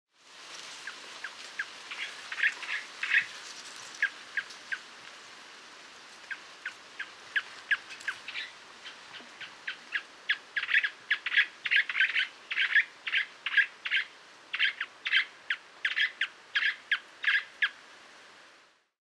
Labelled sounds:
Southern White-fringed Antwren (Formicivora grisea)
- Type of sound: call
- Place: AM Suriname Zanderij, Airport area
- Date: 2014-03-14